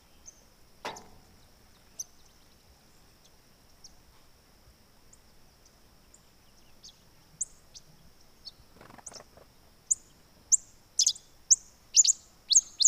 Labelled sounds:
Botteri's Sparrow (Peucaea botterii)